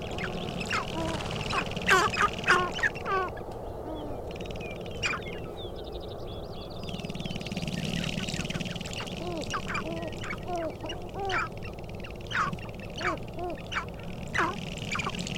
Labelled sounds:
Sharp-tailed Grouse (Tympanuchus phasianellus)